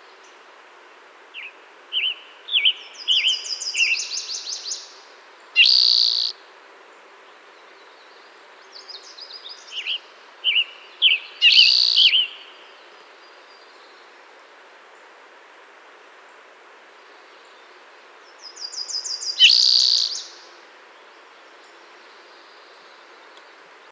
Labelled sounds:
Spotted Towhee (Pipilo maculatus)
- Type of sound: song